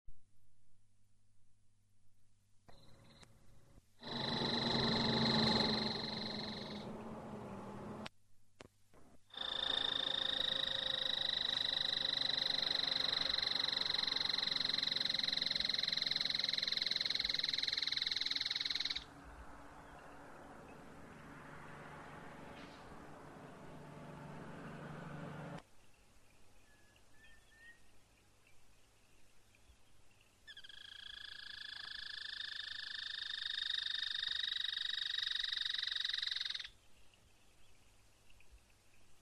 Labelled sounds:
Trilling Tapaculo (Scytalopus parvirostris)
- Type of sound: song
- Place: 70km to Cochabamba on rd to SantaCruz, Bolivia
- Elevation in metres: 2750
- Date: 2005-10-06 10:30